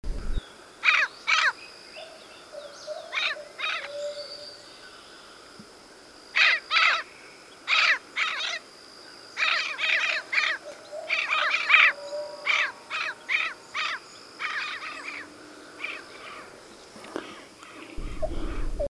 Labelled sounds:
Vinaceous-breasted Amazon (Amazona vinacea)
- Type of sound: flight call
- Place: Santa Catarina; near Urubici, Brazil
- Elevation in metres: 850
- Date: 2002-11-28 17:43
- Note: sub-montane scrub - several birds, 500-600 m away